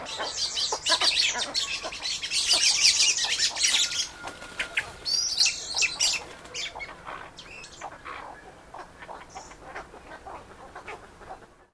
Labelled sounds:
Common Blackbird (Turdus merula)
- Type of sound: call
- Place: La Puebla del Río, Sevilla, Andalucía, Spain
- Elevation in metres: 10
- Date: 2016-02-07 18:30
- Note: Blackbirds have started to be territorial. This is a recording of two blackbirds fighting. Judging by the intensity of the row, it's clear that only one can rule this particular patch. It is usual that when two blackbirds are fighting, presumably the males, others appear to watch without joining the row. The fights are usually so quick, short and intense that I am still not sure if it's always a fight between males and if the others just watching are their partners (females)